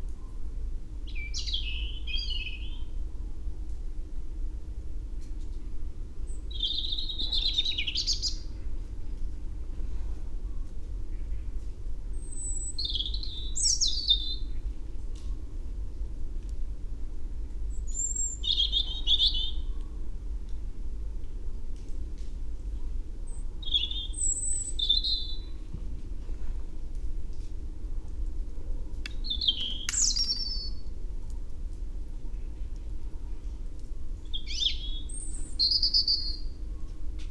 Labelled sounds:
European Robin (Erithacus rubecula)
- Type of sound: song